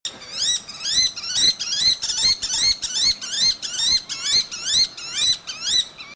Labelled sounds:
Shikra (Accipiter badius)
- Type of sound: meting call
- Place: am India junagadh[gujarat], India
- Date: 2010-03-18 11:00